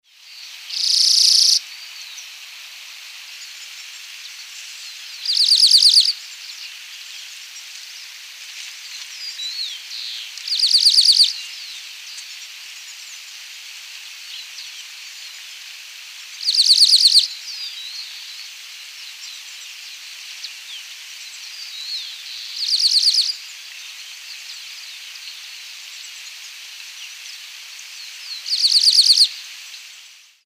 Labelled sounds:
Band-tailed Seedeater (Catamenia analis)
- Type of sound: song
- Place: Rio Yavi, Yavi, Jujuy, Argentina